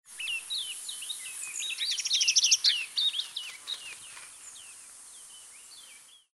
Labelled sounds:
Broad-ringed White-eye (Zosterops eurycricotus)
- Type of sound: song
- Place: Arusha National Park, Arusha, Tanzania
- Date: 2019-11-08 16:30